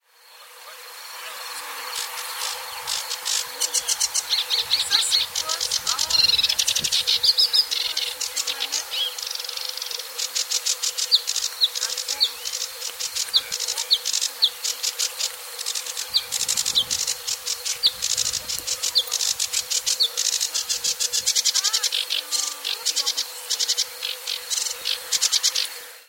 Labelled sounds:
Sedge Warbler (Acrocephalus schoenobaenus)
- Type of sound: song
- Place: Hortobagy Nal Park, Hungary
- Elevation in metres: 85
- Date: 2010-09-05 10:00